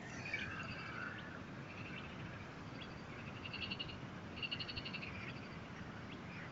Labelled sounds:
Spotted Crake (Porzana porzana)
- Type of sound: song
- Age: adult
- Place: Tréogat, Finistère, Bretagne, France
- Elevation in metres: 10
- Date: 2019-06-25 23:53